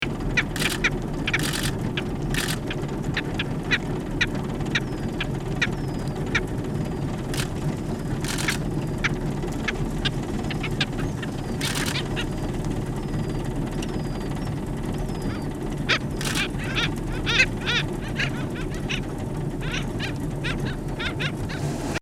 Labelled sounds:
Black Skimmer (Rynchops niger)
- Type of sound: call
- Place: rio Itenez, Bolivia
- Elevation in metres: 170
- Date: 2012-12-16 12:30